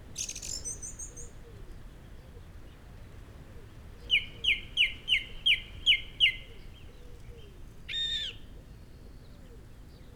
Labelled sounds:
Song Thrush (Turdus philomelos)
- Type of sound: song